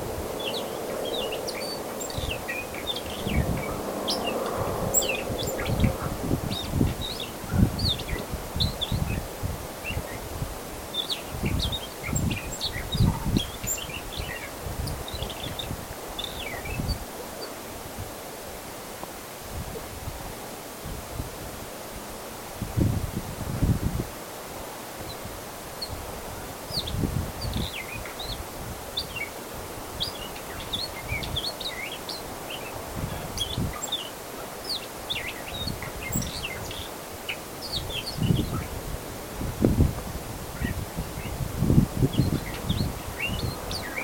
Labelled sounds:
White-crowned Wheatear (Oenanthe leucopyga)
- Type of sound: song